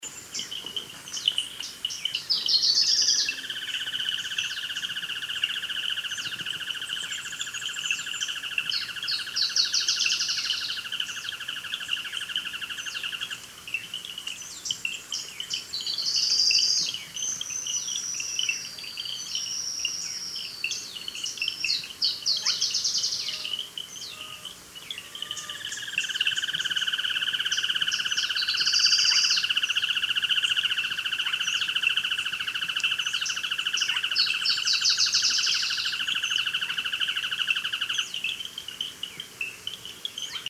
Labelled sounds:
Chusquea Tapaculo (Scytalopus parkeri)
- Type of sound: song
- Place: Loja: Cerro Acanamá, Ecuador
- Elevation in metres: 3100
- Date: 1992-11-06 05:51
- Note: Tape ref. LXB c.340-345 Marantz counter